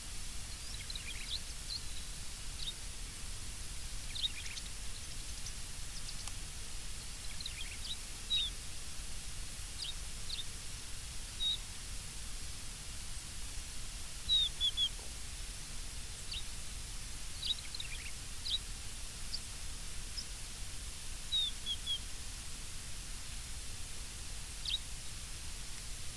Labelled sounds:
Tawny-headed Swallow (Alopochelidon fucata)
- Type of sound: call